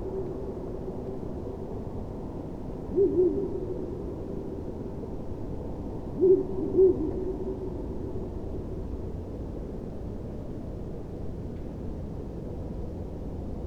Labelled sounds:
Ural Owl (Strix uralensis)
- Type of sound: song